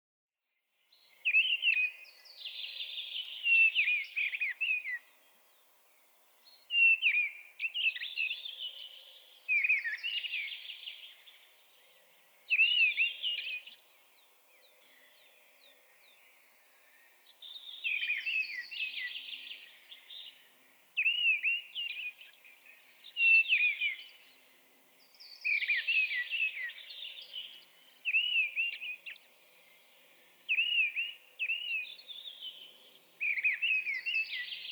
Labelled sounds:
Mistle Thrush (Turdus viscivorus)
- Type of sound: song
- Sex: male
- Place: Furnes, Hosbjor, county of Hedmark, Norway
- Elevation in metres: 420
- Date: 2014-04-11 07:00